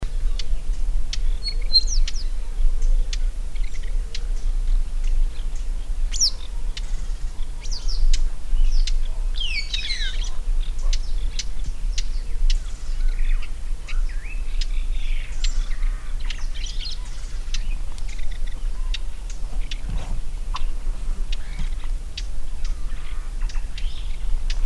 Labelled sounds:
Lesser Whitethroat (Curruca curruca)
- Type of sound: call
- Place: Dinsho Park Headquarters, Ethiopia
- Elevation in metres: 3200
- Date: 2011-11-05 06:37